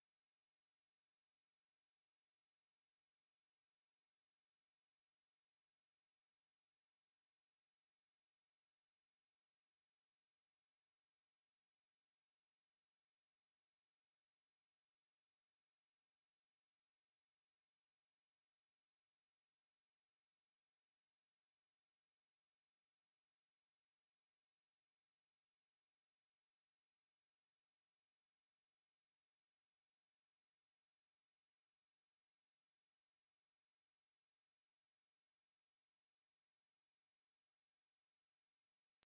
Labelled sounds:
Pectoral Sparrow (Arremon taciturnus)
- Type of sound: song